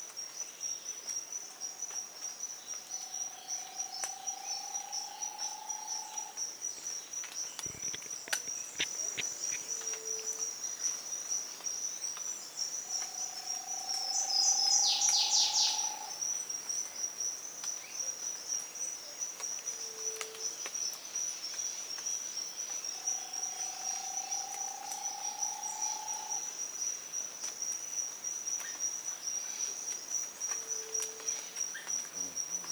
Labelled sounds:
Bahia Tapaculo (Eleoscytalopus psychopompus)
- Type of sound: song